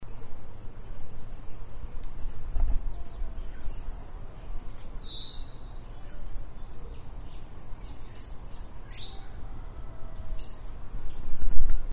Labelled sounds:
Meyer's Parrot (Poicephalus meyeri)
- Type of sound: call
- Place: Busiro (near Kajjansi), Wakiso, Central Region, Uganda
- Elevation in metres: 1200
- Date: 2014-10-01 11:30